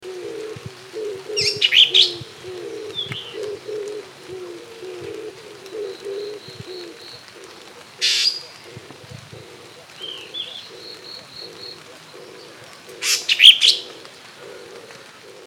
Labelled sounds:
Ashy Drongo (Dicrurus leucophaeus)
- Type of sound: call, song
- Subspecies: leucogenis
- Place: Yang County, Shaanxi, China
- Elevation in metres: 530
- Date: 2012-06-25 09:10